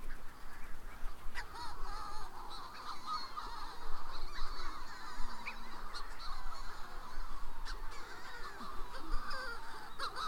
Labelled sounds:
Manx Shearwater (Puffinus puffinus)